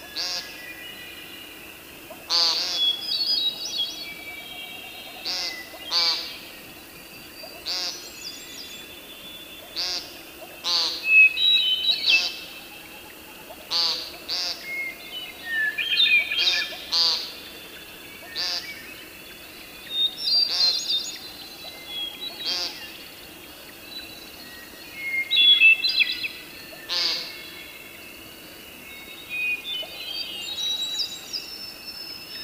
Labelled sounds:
American Woodcock (Scolopax minor)